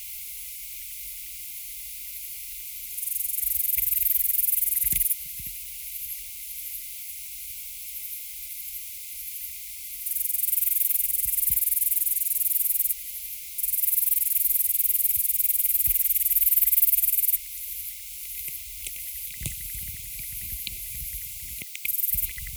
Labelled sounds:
Dunsborough Requena (Requena kurarda)
- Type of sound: calling song